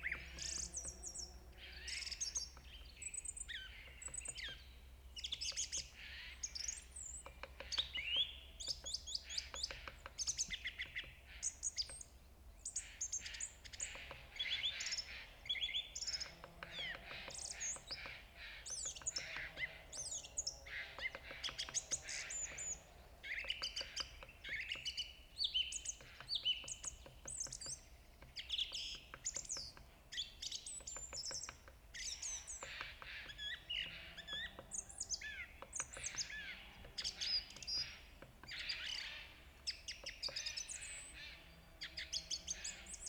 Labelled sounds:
Song Thrush (Turdus philomelos)
- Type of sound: song